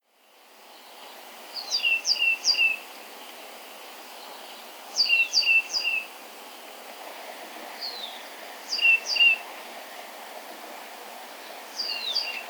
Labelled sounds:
Oak Titmouse (Baeolophus inornatus)
- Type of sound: song
- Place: Oso Flaco Lake, Nipomo, California, United States
- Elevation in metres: 0
- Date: 1995-04-12